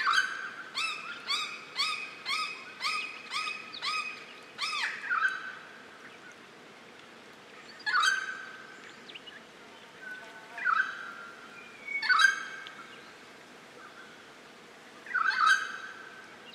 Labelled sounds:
Noisy Friarbird (Philemon corniculatus)